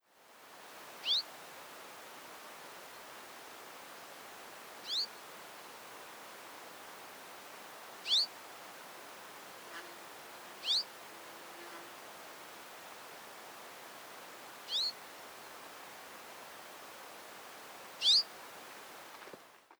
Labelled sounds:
Common Rosefinch (Carpodacus erythrinus)
- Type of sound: call, flight call
- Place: Järveküla, Tarvastu Parish, Viljandi County, Estonia
- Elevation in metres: 50
- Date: 2022-08-26 06:30
- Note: Zwyit-call. Hpf